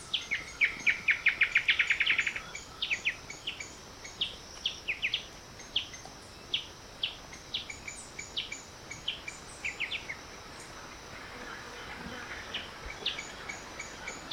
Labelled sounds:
Spot-tailed Antwren (Herpsilochmus sticturus)
- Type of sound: call, song
- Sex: female, male
- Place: Porto Grande, Porto Grande, Amapá, Brazil
- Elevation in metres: 90
- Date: 2016-03-15 08:00